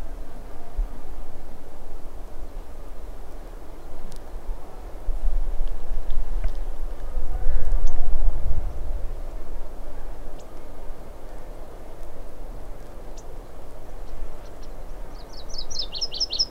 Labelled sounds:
Virginia's Warbler (Leiothlypis virginiae)
- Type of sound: song